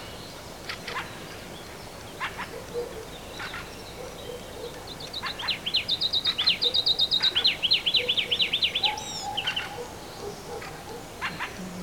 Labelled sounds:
Taiga Flycatcher (Ficedula albicilla)
- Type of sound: song
- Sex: male
- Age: adult
- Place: Khonuu, Momskiy Natsional'nyy Ulus, Respublika Sakha (Yakutiya), Russian Federation
- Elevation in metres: 200
- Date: 2021-06-06 02:00